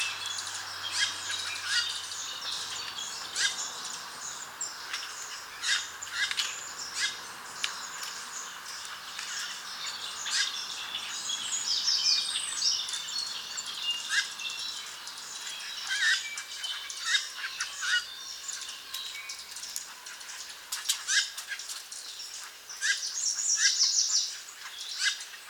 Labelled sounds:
Steller's Jay (Cyanocitta stelleri)
- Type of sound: call
- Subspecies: restricta
- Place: San Mateo Río Hondo, San Mateo Río Hondo, Oaxaca, Mexico
- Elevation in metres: 2500
- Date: 2021-02-11 09:00
- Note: Wildtronic Mono Amplified Tascam DR05